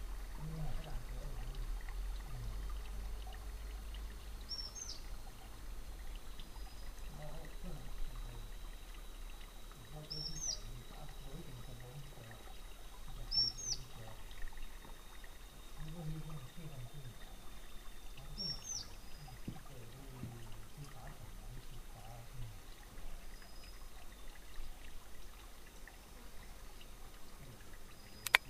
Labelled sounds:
Taiwan Fulvetta (Fulvetta formosana)
- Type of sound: song